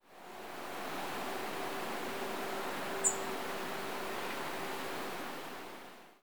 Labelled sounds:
European Robin (Erithacus rubecula)
- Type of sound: call, nocturnal call
- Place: Gemeinde Schlins (near Schlins), Feldkirch, Vorarlberg, Austria
- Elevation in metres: 550
- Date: 2022-10-01 06:50